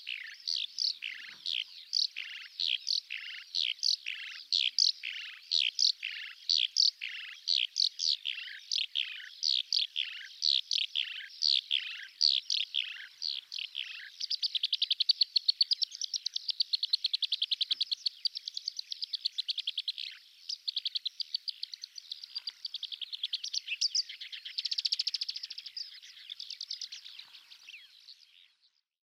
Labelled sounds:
Oriental Skylark (Alauda gulgula)
- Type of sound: song